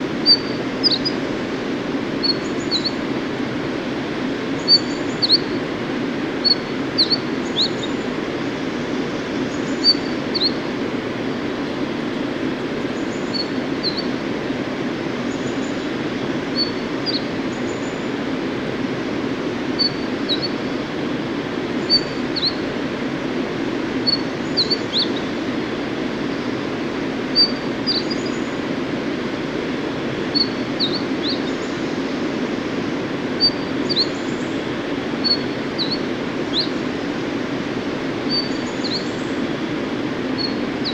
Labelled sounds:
Rufous-gorgeted Flycatcher (Ficedula strophiata)
- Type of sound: song
- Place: Hailuogou, Gongga Shan, Sichuan Sheng, China
- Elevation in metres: 2800
- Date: 2012-05-25 07:00